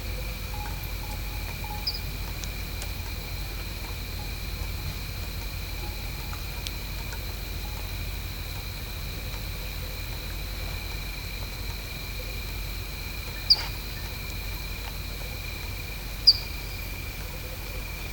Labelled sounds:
Yellowhammer (Emberiza citrinella)
- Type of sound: nocturnal flight call
- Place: Sare, Pyrénées-Atlantiques, Nouvelle-Aquitaine, France
- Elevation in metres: 440
- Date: 2021-09-02 02:37
- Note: Yellow Hammer or Ortolan Bunting